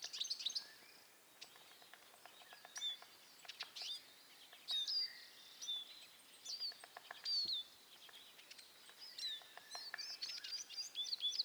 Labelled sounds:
Eurasian Siskin (Spinus spinus)